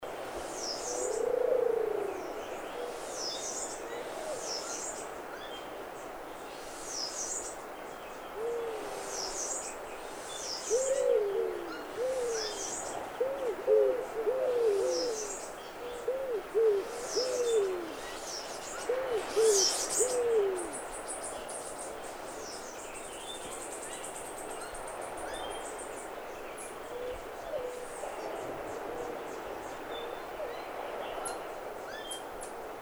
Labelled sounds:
Scaly-naped Pigeon (Patagioenas squamosa)
- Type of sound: song
- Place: Grenadines, St Vincent & Grenadines
- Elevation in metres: 10
- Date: 2017-02-23 06:52